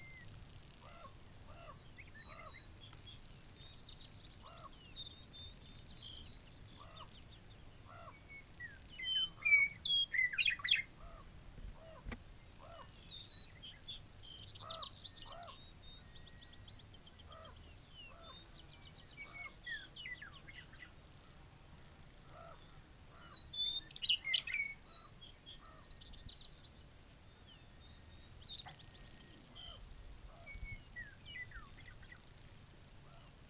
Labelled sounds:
Western Meadowlark (Sturnella neglecta)
- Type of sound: song